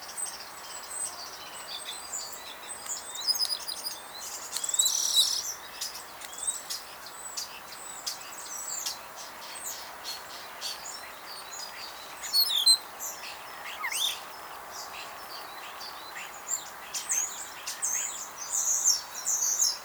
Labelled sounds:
Common Starling (Sturnus vulgaris)